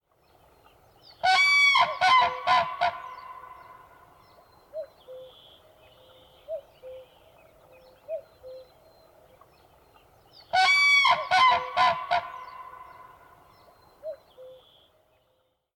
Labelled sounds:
Common Crane (Grus grus)
- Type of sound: call
- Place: Grundträsket. Lycksele Municipality, Västerbottens län, Sweden
- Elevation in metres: 550
- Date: 2019-06-12 05:00